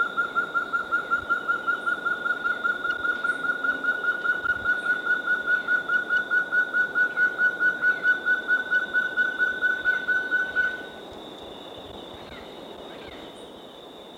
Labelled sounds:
Schwartz's Antthrush (Chamaeza turdina)
- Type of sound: song